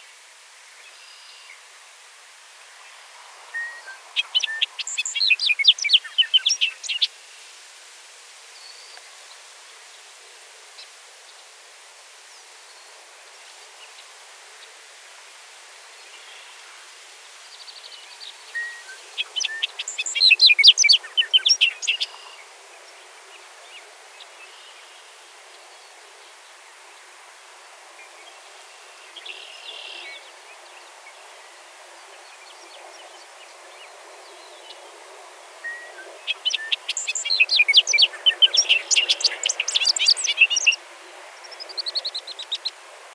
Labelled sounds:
Bobolink (Dolichonyx oryzivorus)
- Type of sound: song